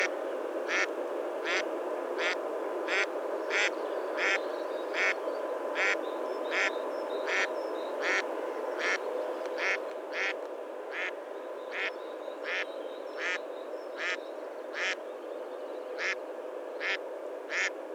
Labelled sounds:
Mallard (Anas platyrhynchos)
- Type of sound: call, flight call
- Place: Caderousse, Vaucluse, Provence-Alpes-Côte d'Azur, France
- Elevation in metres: 30
- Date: 2020-04-06 10:00